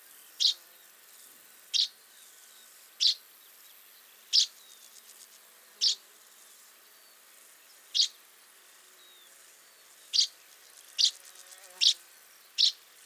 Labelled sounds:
Eurasian Tree Sparrow (Passer montanus)
- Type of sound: call